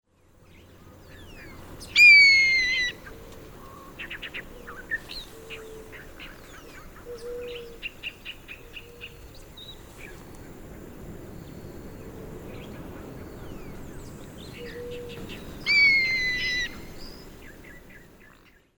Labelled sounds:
Savanna Hawk (Buteogallus meridionalis)
- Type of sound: call
- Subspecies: meridionalis
- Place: Manabí: 3 km SW of Puerto López, Ecuador
- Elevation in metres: 50